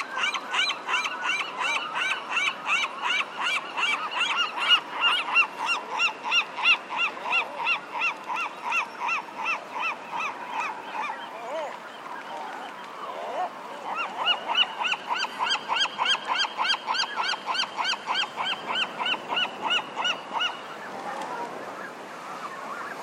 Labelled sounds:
Western Gull (Larus occidentalis)